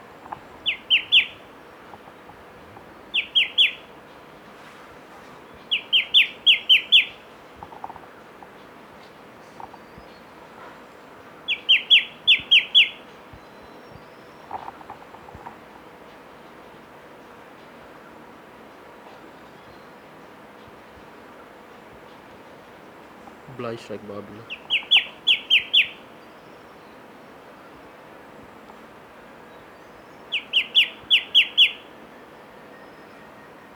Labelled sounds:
Blyth's Shrike-babbler (Pteruthius aeralatus)
- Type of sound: song
- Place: Kinabalu National Park, Sabah, Malaysia
- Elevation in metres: 1600
- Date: 2022-03-27 09:00